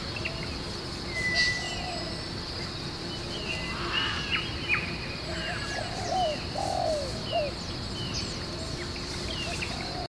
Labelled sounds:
Spotted Dove (Spilopelia chinensis)
- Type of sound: song